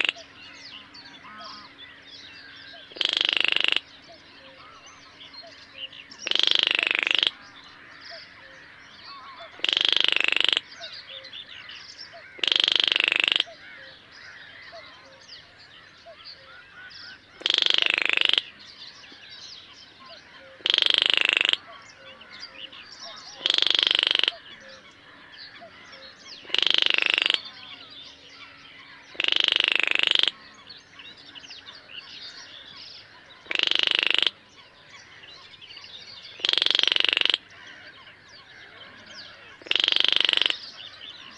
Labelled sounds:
Baillon's Crake (Zapornia pusilla)
- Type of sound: song